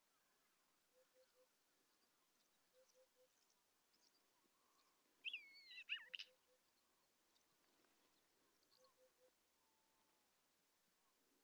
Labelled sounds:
Isabelline Wheatear (Oenanthe isabellina)